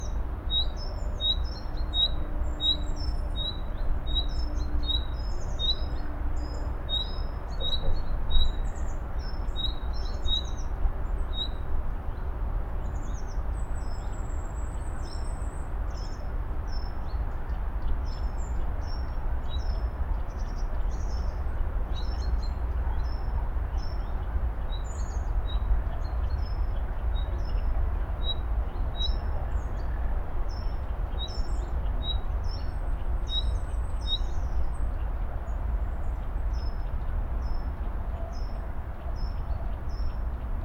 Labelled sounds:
Common Nightingale (Luscinia megarhynchos)
- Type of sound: call
- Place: Biotopo Foci dell'Avisio (near Località Produttiva I), Provincia autonoma di Trento, Trentino-Alto Adige, Italy
- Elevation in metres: 200
- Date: 2021-09-18 09:00